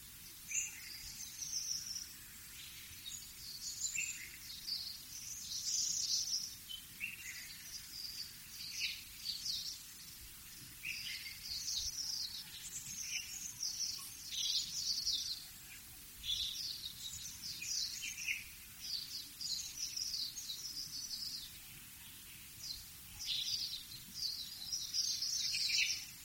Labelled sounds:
Sulphur-breasted Warbler (Phylloscopus ricketti)
- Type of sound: song